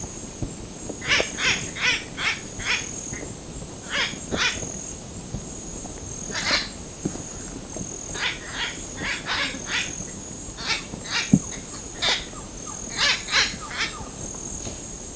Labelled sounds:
Guianan Cock-of-the-rock (Rupicola rupicola)
- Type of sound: call
- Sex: male
- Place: Presidente Figueiredo, Amazonas, Brazil
- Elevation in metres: 100
- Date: 2018-04-07 16:00
- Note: Interaction between males in an arena